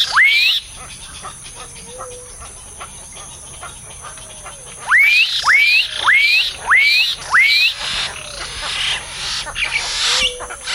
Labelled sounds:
Black-capped Donacobius (Donacobius atricapilla)
- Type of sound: song